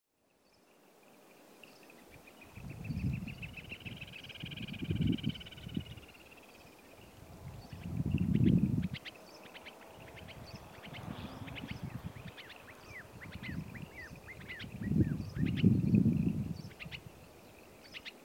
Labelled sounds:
Jameson's Snipe (Gallinago jamesoni)
- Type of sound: flight call, song
- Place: Lagunas de Manú, Saraguro, Loja, Ecuador
- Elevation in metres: 3400
- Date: 2013-11-06 06:00